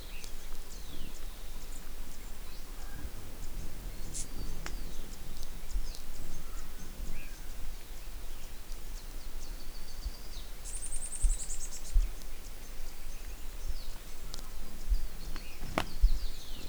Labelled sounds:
Green-tailed Trainbearer (Lesbia nuna)
- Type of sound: call, song
- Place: Calacali, 1.5Km desde la "Y a Moraspungo, Hacienda grande Amarilla, Ecuador
- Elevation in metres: 3000
- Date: 2023-05-21 07:06